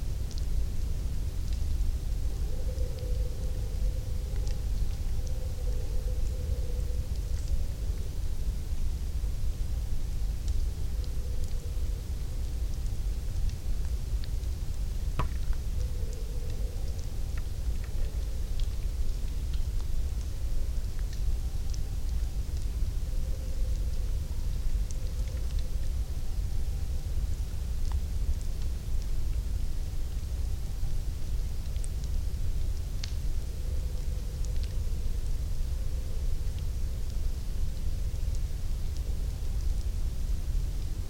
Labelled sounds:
Ural Owl (Strix uralensis)
- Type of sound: song